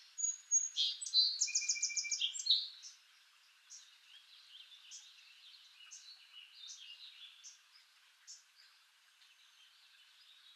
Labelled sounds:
Song Sparrow (Melospiza melodia)
- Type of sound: song